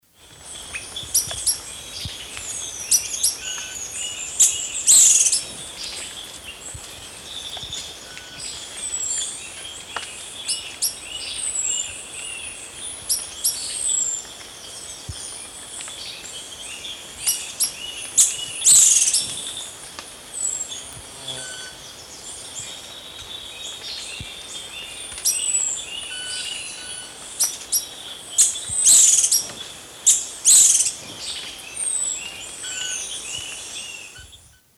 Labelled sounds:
Slaty-capped Flycatcher (Leptopogon superciliaris)
- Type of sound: dawn song
- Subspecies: superciliaris
- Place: Pichincha: ridge between Río Mindo and Río Nambillo, 3 km SE Mindo, Ecuador
- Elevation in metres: 1600
- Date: 1995-12-04 06:00